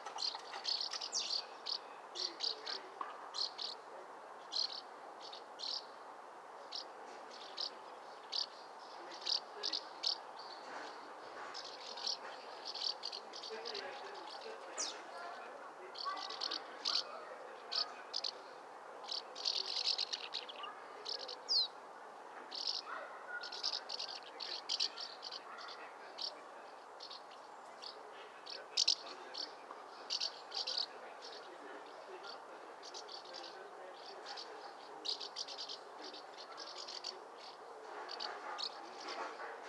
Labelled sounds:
Common House Martin (Delichon urbicum)
- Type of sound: flight call